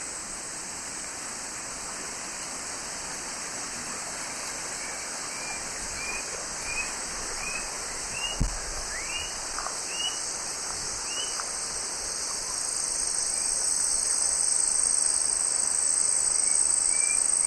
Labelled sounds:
Moluccan Cuckoo (Cacomantis aeruginosus)
- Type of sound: song